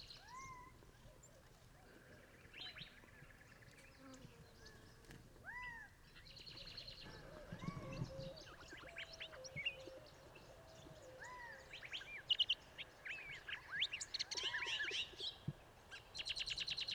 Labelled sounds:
Curve-billed Thrasher (Toxostoma curvirostre)